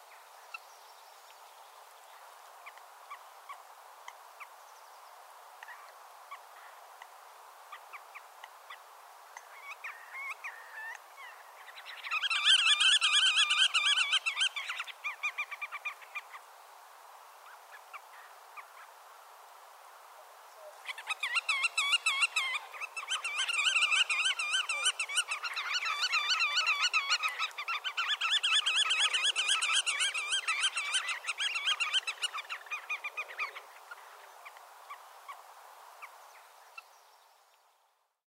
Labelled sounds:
Black-tailed Godwit (Limosa limosa)